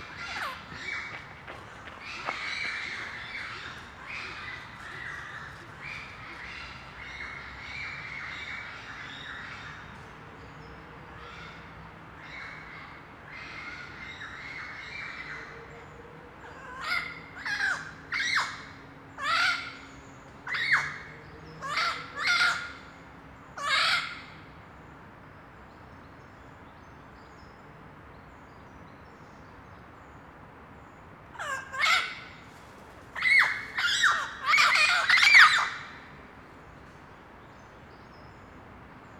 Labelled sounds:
Yellow-headed Amazon (Amazona oratrix)
- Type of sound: call